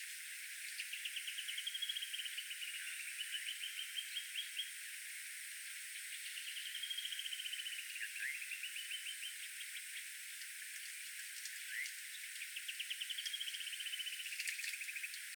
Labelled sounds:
Banded Parisoma (Curruca boehmi)
- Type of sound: song
- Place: Arusha Region, Tanzania
- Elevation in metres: 950
- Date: 2018-06-09 13:30